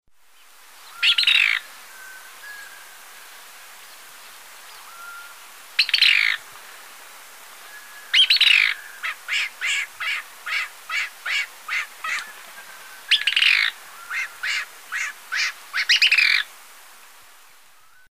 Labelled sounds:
Rufous-crowned Tody-Flycatcher (Poecilotriccus ruficeps)
- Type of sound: call, song
- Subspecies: rufigenis
- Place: Pichincha: Pululahua, Ecuador
- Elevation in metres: 2600